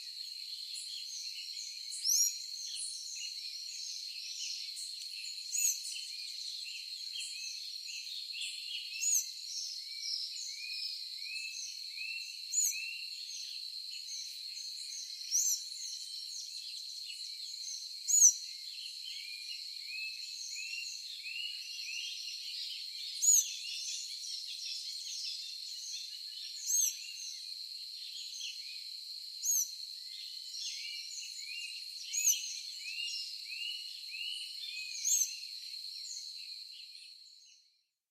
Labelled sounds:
Sayaca Tanager (Thraupis sayaca)
- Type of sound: call